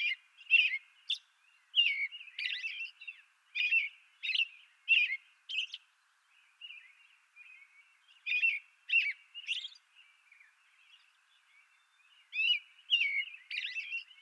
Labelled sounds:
American Robin (Turdus migratorius)
- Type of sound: dawn song